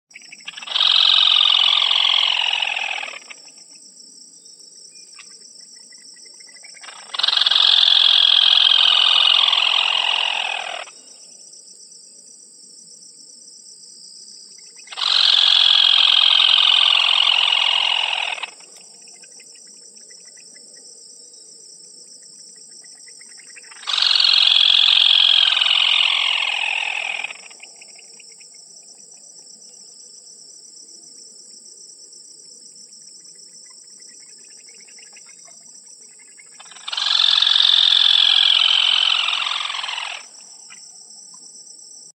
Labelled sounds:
Rufous-sided Crake (Laterallus melanophaius)
- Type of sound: song
- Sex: female, male
- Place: Banhado-São José dos Campos, Brazil
- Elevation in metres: 550
- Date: 2010-10-02 11:00